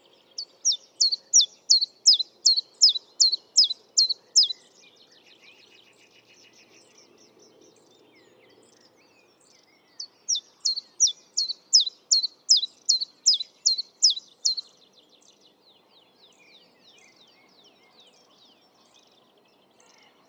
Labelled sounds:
Common Chiffchaff (Phylloscopus collybita)
- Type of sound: song